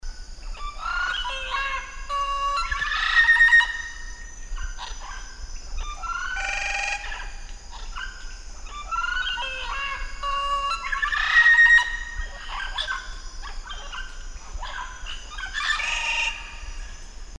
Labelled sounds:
Southern Mealy Amazon (Amazona farinosa)
- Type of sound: Song
- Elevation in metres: 250
- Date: 2012-07-01 06:59